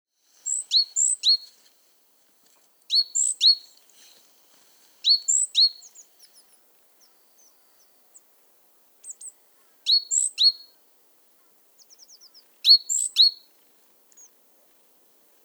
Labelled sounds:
Great Tit (Parus major)
- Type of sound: song
- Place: Stange, Hedmark, Norway
- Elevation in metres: 150
- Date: 2018-01-28 13:30